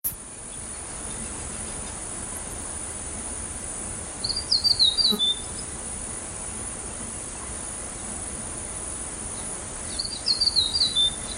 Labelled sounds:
Green Crombec (Sylvietta virens)
- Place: Bakoumba, Lekoko, Haut-Ogooue, Gabon
- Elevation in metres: 550
- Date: 2021-06-03 14:39
- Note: In a swamp